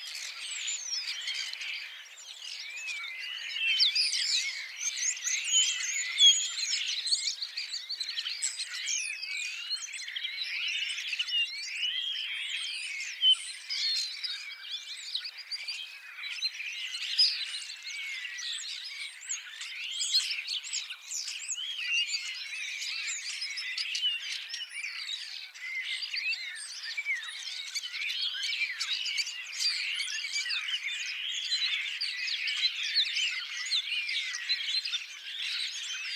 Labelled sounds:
Common Starling (Sturnus vulgaris)